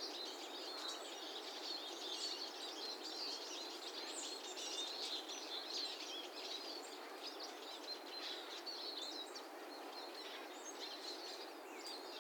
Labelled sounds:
Eurasian Siskin (Spinus spinus)